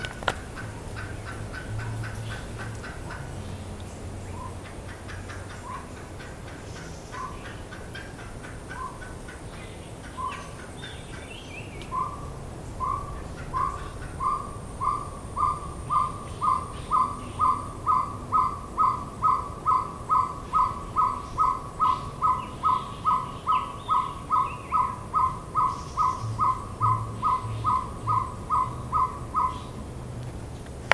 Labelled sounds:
Javan Owlet (Glaucidium castanopterum)
- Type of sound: call
- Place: Kondang Merak, South Malang, East Java, Indonesia
- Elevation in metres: 2
- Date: 2016-08-31 11:30